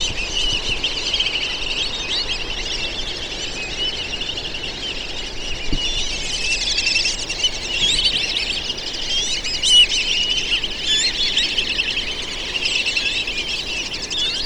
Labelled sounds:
Black-bellied Whistling Duck (Dendrocygna autumnalis)
- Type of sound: flight call
- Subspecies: fulgens
- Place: General Bravo, Nuevo León, Mexico
- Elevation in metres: 260
- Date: 2017-07-21 11:00
- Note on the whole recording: Wildtronics mono amplified Tascam DR05 windy, around 350 birds at a small lagoon. All adult any young